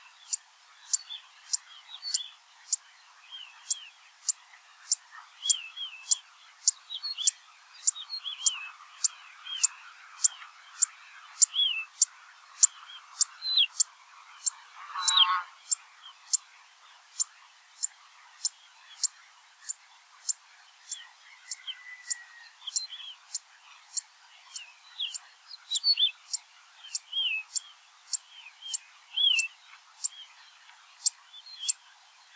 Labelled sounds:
Socotra Cisticola (Cisticola haesitatus)
- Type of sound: song